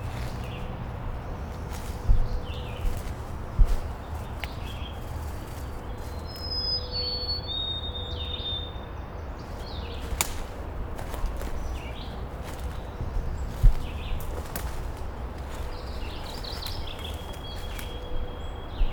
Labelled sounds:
White-throated Sparrow (Zonotrichia albicollis)
- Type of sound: song